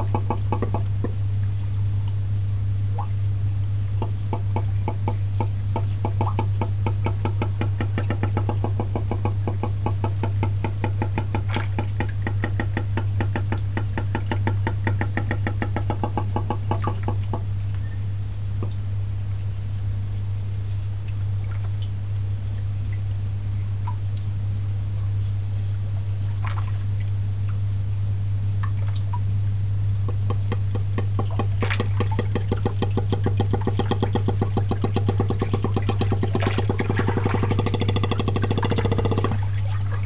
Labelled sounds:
Spotted Shag (Phalacrocorax punctatus)